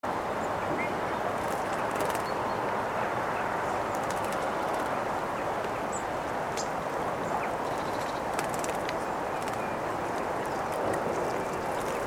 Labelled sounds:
Eurasian Bullfinch (Pyrrhula pyrrhula)
- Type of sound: wingbeats of bathing
- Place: Cheboksary, gorod Cheboksary, Chuvashia Republic, Russian Federation
- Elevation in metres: 150
- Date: 2015-01-15 12:30